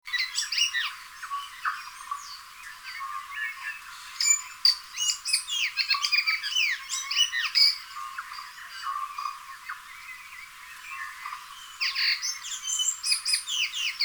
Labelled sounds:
Tui (Prosthemadera novaeseelandiae)
- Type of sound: song
- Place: Tiritiri Matangi Island, New Zealand
- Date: 2005-01-07
- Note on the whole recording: Divergent song